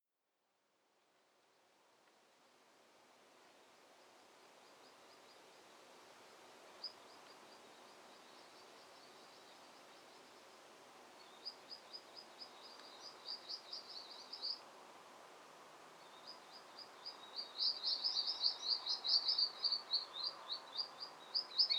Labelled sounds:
Common Sandpiper (Actitis hypoleucos)
- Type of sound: flight call
- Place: Arnhem, Arnhem, Gelderland, Netherlands
- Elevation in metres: 10
- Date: 2018-08-21 02:14
- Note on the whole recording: I guess about 5-6 birds